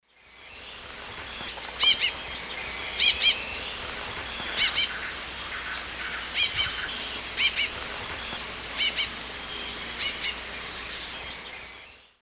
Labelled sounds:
Olivaceous Siskin (Spinus olivaceus)
- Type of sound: call
- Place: Napo: 'Cabañas San Isidro', 1-2 km SW Cosanga, Ecuador
- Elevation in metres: 2050